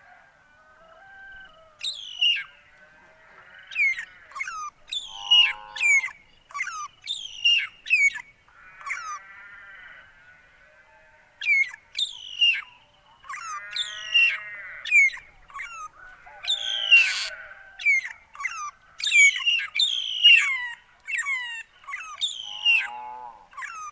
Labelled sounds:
Magpie Shrike (Urolestes melanoleucus)
- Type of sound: call